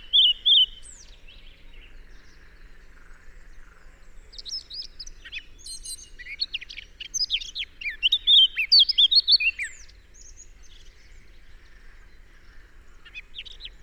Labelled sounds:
Eurasian Blackcap (Sylvia atricapilla)
- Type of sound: song